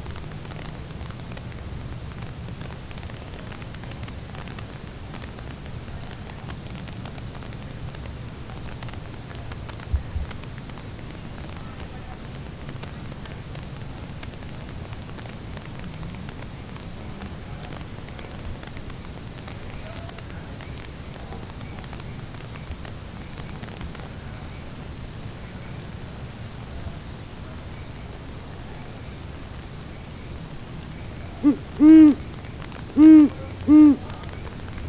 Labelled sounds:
Great Horned Owl (Bubo virginianus)
- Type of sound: call